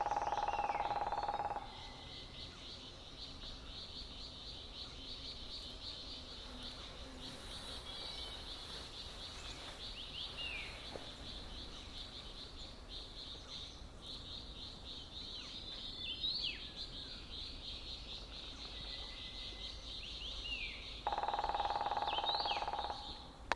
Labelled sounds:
Grey-headed Woodpecker (Picus canus)